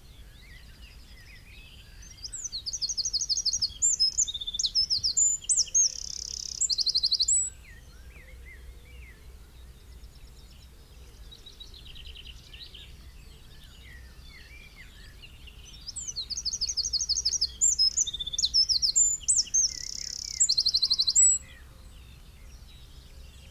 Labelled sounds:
Eurasian Wren (Troglodytes troglodytes)
- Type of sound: song